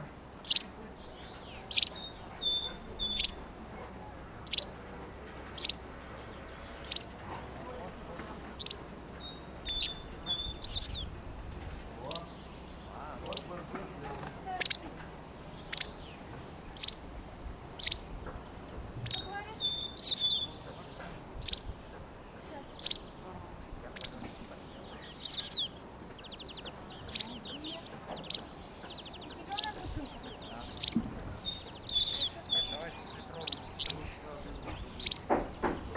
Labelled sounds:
White Wagtail (Motacilla alba)